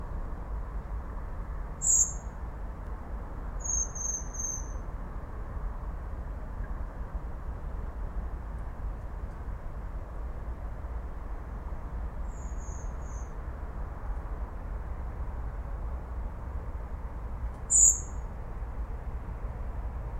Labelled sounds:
Common Blackbird (Turdus merula)
- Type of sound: nocturnal flight call
- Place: Jarrow, County Durham, Great Britain, United Kingdom
- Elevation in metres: 30
- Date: 2020-11-28 20:18